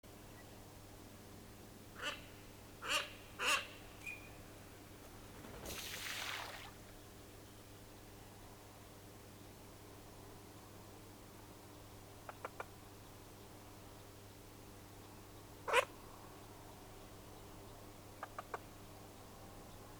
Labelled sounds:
Eurasian Teal (Anas crecca)
- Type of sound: flight call
- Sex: female, male
- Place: Surgutsky District, Khanty-Mansiyskiy avtonomnyy okrug, Russian Federation
- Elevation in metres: 60
- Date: 2018-05-28 23:30